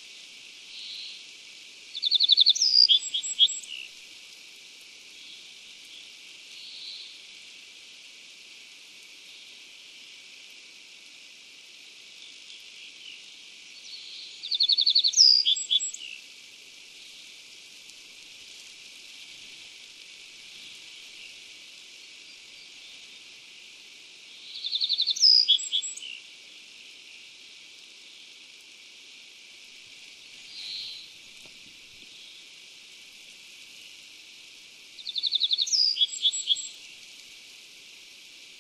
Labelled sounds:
Little Bunting (Emberiza pusilla)
- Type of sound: song